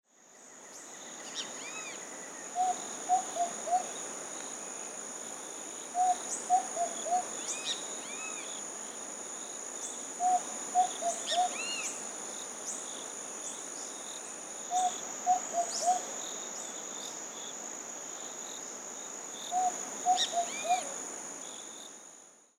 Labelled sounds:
Short-billed Pigeon (Patagioenas nigrirostris)
- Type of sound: song
- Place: Puntarenas, Costa Rica
- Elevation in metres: 260
- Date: 2012-08-16 09:30
- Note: Two birds on a wire